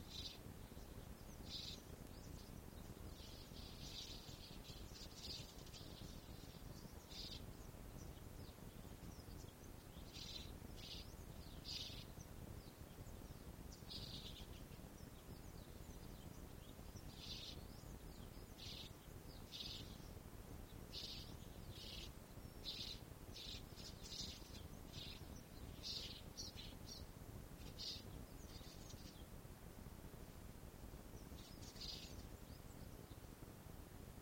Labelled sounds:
Brown-throated Martin (Riparia paludicola)